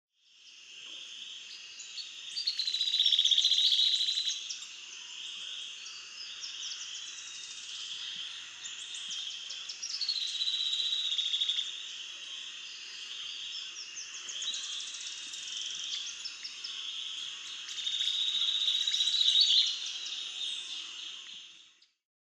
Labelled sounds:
Guianan Woodcreeper (Lepidocolaptes albolineatus)
- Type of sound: song
- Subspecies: albolineatus
- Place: Mozeskreek area, W Suriname, Suriname
- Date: 2014-03-11 07:30